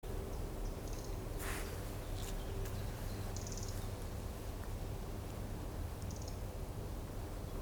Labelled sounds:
Red-breasted Flycatcher (Ficedula parva)
- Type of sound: call
- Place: Zvenigovsky District, Mari El Republic, Russian Federation
- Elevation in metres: 80
- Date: 2013-09-21 07:30